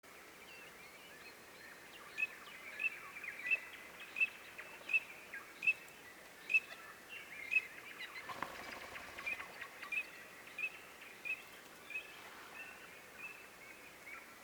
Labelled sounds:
Eurasian Teal (Anas crecca)
- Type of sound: song
- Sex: male
- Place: Malyi Ermuchash, Kilemarskiy Rayon, Mari El Republic, Russian Federation
- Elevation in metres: 90
- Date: 2023-05-20 23:00